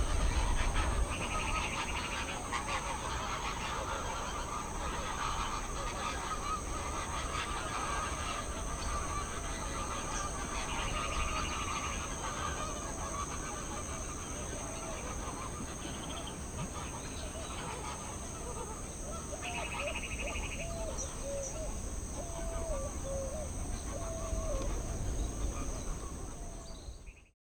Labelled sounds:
American Flamingo (Phoenicopterus ruber)
- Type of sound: flight call